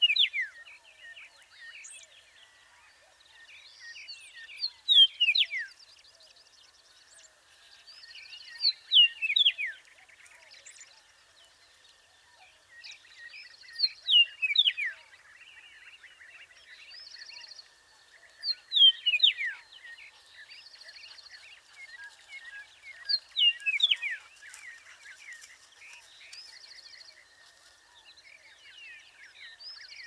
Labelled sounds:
Eastern Meadowlark (Sturnella magna)
- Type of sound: song